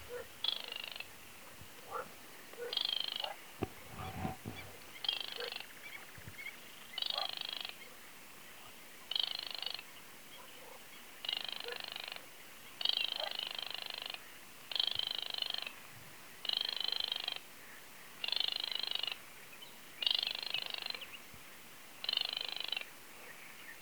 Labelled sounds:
Baillon's Crake (Zapornia pusilla)
- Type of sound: song
- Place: Arles, Bouches-du-Rhône, Provence-Alpes-Côte d'Azur, France
- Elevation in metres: 0
- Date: 2020-06-02 02:30